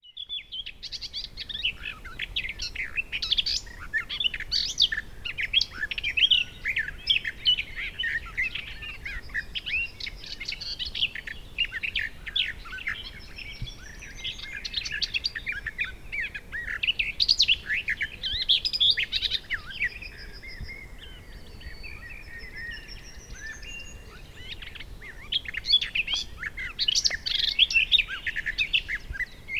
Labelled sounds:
Garden Warbler (Sylvia borin)
- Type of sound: song
- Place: Naturpark Stromberg-Heuchelberg, Baden-Württemberg, Germany
- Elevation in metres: 320
- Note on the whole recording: Clearing in mixed forest